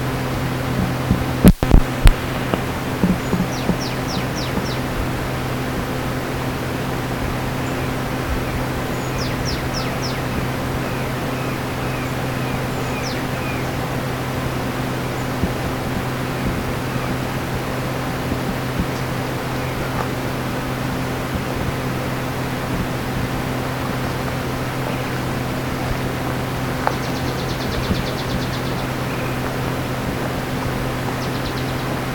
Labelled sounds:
Green-backed Sparrow (Arremonops chloronotus)
- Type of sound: song
- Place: Quintana Roo, Coba Ruins, Mexico
- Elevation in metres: 20
- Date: 1989-02-23